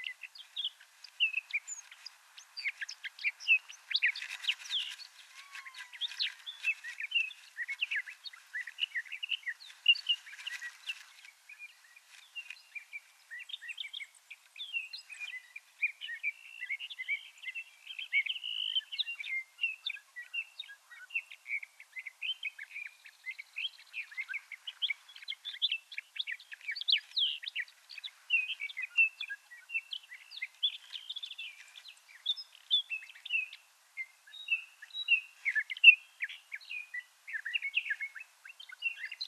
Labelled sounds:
Sage Thrasher (Oreoscoptes montanus)
- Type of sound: song